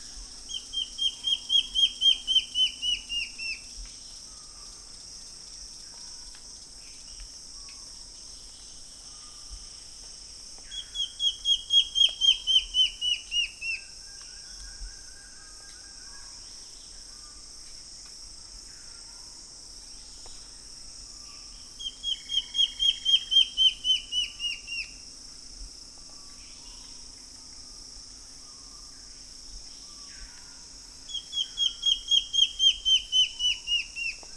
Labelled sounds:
Black-faced Antbird (Myrmoborus myotherinus)
- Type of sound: song